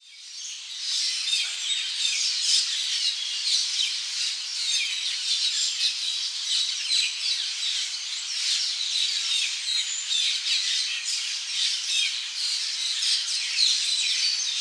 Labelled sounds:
Asian Glossy Starling (Aplonis panayensis)
- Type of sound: call
- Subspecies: strigata
- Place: BirdLife International (Asia) Office, Singapore
- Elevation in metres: 20
- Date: 2021-08-01 14:00